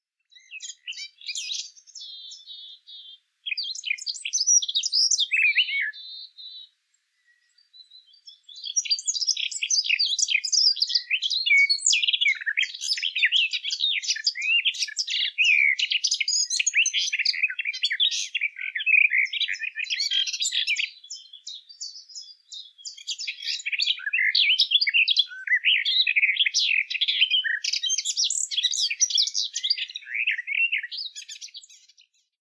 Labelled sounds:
Garden Warbler (Sylvia borin)
- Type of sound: song
- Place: Amtsvenn, Münsterland, Nordrhein-Westfalen, Germany
- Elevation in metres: 40
- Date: 2017-05-14 15:15
- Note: Perfect Imitation of Prunella modularis!